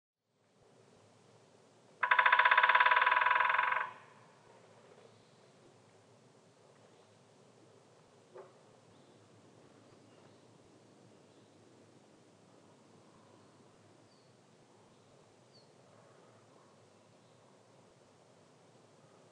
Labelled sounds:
White-backed Woodpecker (Dendrocopos leucotos)
- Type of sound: drumming
- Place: undisclosed, Sweden
- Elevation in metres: 50
- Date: 2013-03-05 08:05
- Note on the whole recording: 4cy male, 1st generation reintroduced bird. Same bird as on other recordings from this date. Location undisclosed due to the species' vulnerability in Sweden